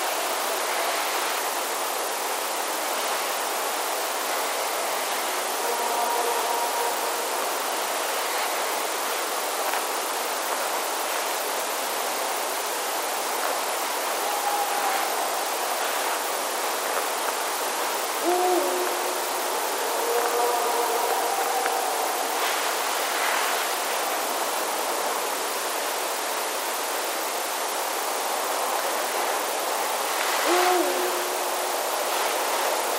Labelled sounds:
Eurasian Eagle-Owl (Bubo bubo)
- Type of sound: song